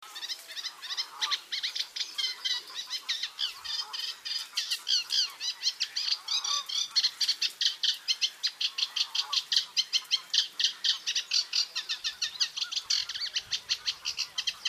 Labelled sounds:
Eurasian Reed Warbler (Acrocephalus scirpaceus)
- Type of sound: song
- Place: Hjälstaviken, Uppland, Sweden
- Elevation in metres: 100
- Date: 2010-05-11 09:00